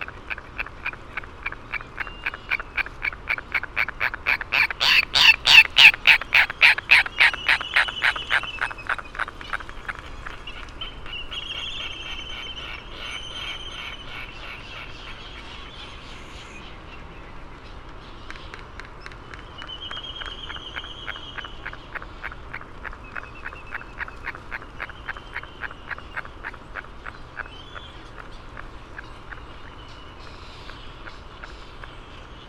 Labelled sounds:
White Tern (Gygis alba)
- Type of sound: call